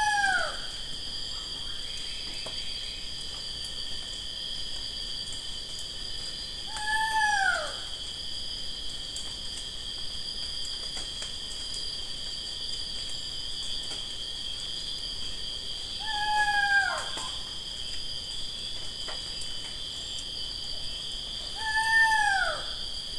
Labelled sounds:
Mottled Owl (Strix virgata)